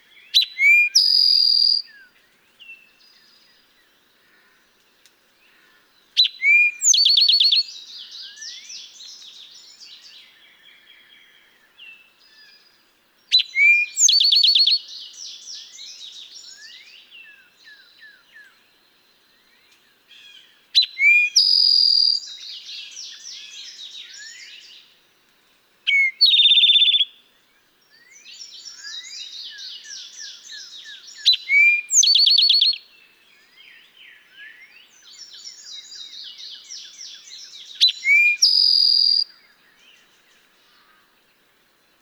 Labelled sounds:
Eastern Towhee (Pipilo erythrophthalmus)
- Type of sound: dawn song